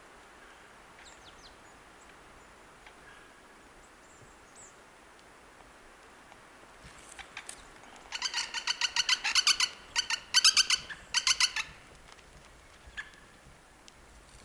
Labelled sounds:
Middle Spotted Woodpecker (Dendrocoptes medius)
- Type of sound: flight call
- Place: Gmina Bukowsko (near Rzepedź), sanocki, Województwo podkarpackie, Poland
- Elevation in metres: 600
- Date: 2018-03-28 18:00
- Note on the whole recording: all the time of record 2 brids in flight chasing, flying between trees, sometimes hear wing bits